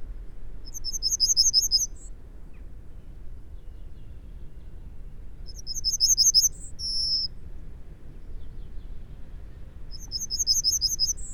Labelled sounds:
Yellowhammer (Emberiza citrinella)
- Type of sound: song